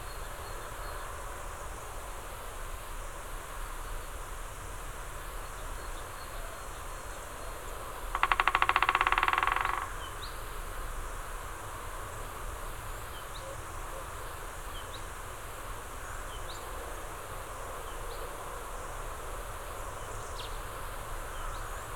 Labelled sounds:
White-backed Woodpecker (Dendrocopos leucotos)
- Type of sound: drumming